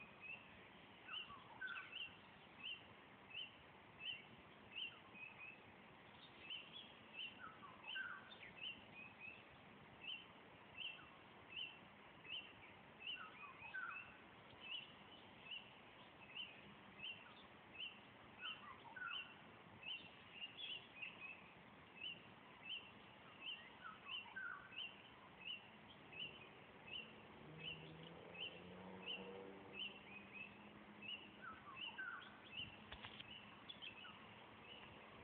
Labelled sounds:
Black-hooded Oriole (Oriolus xanthornus)
- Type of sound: call